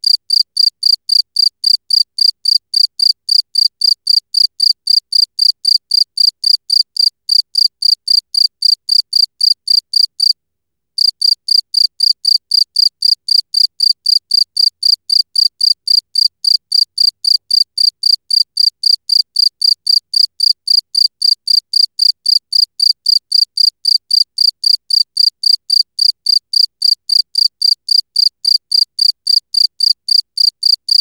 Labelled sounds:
Field Cricket (Gryllus campestris)
- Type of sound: calling song